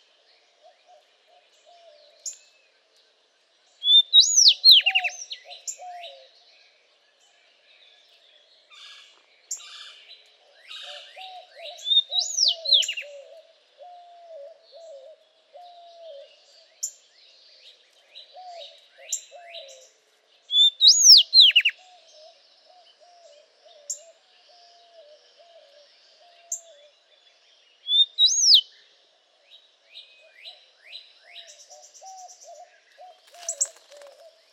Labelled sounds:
Happy Wren (Pheugopedius felix)
- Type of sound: song